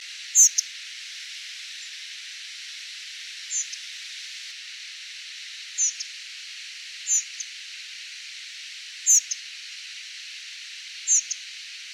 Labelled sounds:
Spotted Flycatcher (Muscicapa striata)
- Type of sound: alarm call, call
- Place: Balsfjord kommune, Troms, Norway
- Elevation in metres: 10
- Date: 2017-07-17 11:00
- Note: Dunnock-sized bird calling on wire near the river at Aursfjordsaga museum